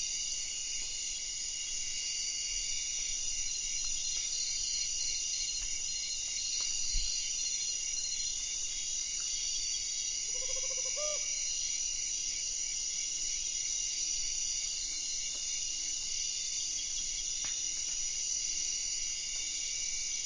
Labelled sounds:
Tropical Screech Owl (Megascops choliba)
- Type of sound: song